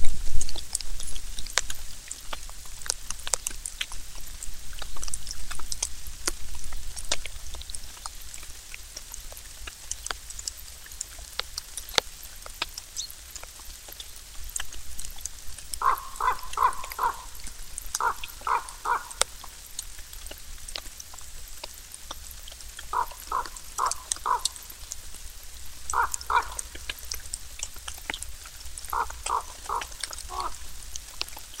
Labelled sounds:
Northern Raven (Corvus corax)
- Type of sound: call